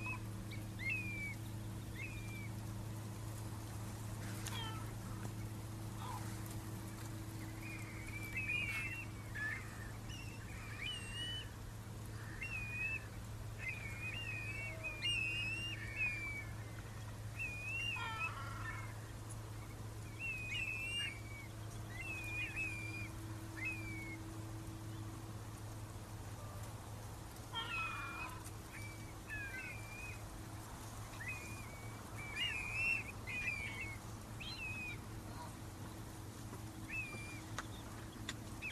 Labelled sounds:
Grey Plover (Pluvialis squatarola)
- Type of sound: call